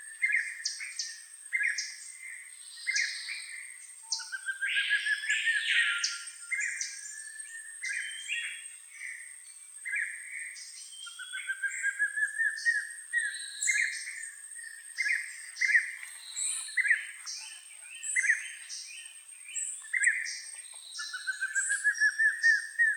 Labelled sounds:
Greyish Mourner (Rhytipterna simplex)
- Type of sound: veper song